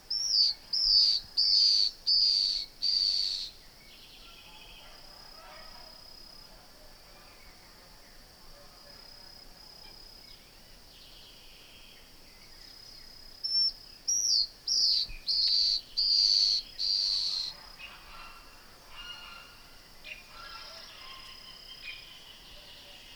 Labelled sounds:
Scaled Antbird (Drymophila squamata)
- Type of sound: song